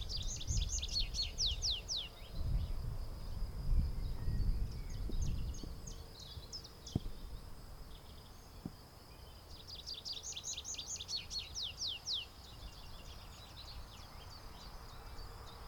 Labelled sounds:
Tree Pipit (Anthus trivialis)
- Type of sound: song